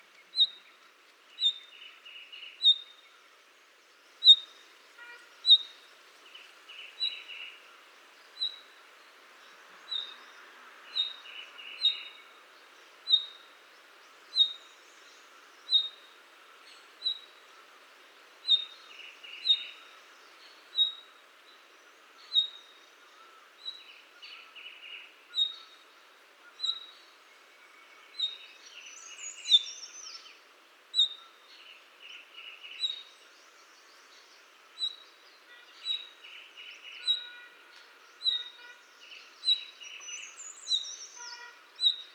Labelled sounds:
Chestnut-bellied Rock Thrush (Monticola rufiventris)
- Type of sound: call
- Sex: male
- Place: Wuyi Shan, Jiangxi, China
- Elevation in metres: 1400
- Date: 2002-06-10 10:30
- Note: Possibly alarm call. Evergreen broadleaf forest. Normalised, 12dB HP 1500Hz